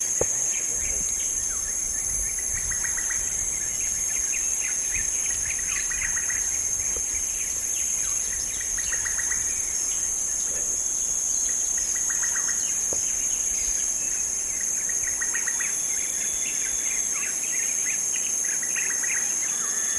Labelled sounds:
Doherty's Bushshrike (Telophorus dohertyi)
- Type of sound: song
- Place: Mubwindi trail, Ruhija, Bwindi Impenetrable Forest, Uganda
- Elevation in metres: 2200
- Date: 2013-02-17 00:00